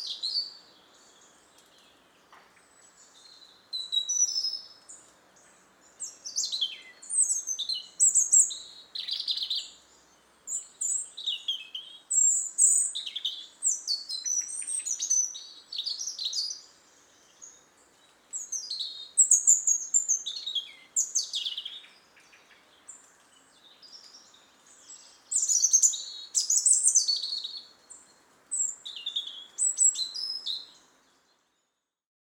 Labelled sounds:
European Robin (Erithacus rubecula)
- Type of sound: song